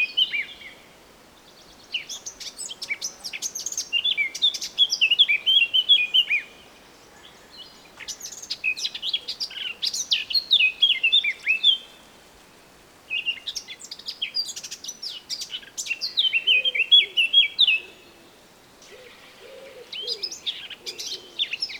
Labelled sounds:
Eurasian Blackcap (Sylvia atricapilla)
- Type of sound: song